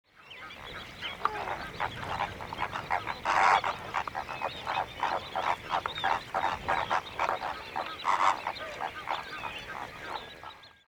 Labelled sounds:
Lesser Flamingo (Phoeniconaias minor)
- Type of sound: call
- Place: Lake Bogoria, Kenya
- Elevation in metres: 1000
- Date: 2018-11-03 09:00